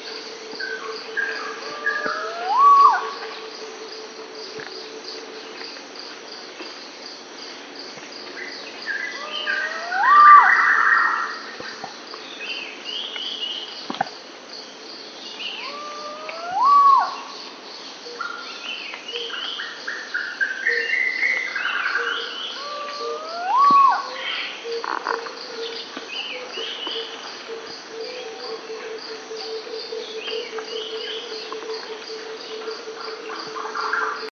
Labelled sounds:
White-crested Hornbill (Horizocerus albocristatus)
- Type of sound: song?